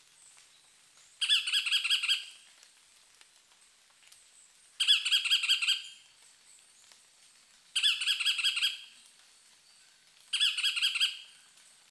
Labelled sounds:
White-eyed Foliage-gleaner (Automolus leucophthalmus)
- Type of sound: alarm call